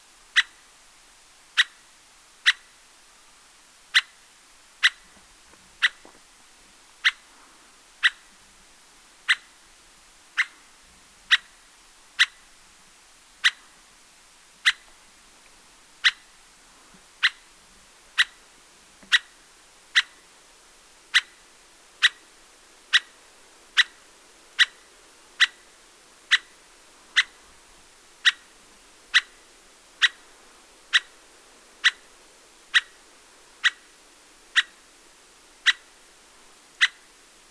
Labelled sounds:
Eurasian Three-toed Woodpecker (Picoides tridactylus)
- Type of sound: call